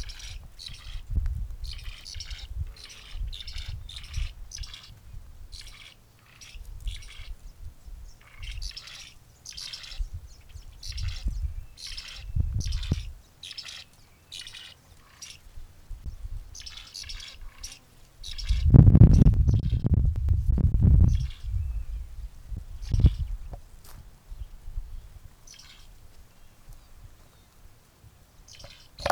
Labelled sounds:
Long-tailed Fiscal (Lanius cabanisi)